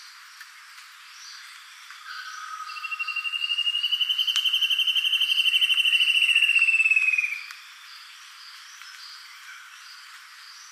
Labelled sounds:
Spot-backed Antshrike (Hypoedaleus guttatus)
- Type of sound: song
- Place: Reserva Ecológica de Guapi Açu (REGUA), RJ, Brazil
- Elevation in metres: 550
- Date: 2015-10-26 09:00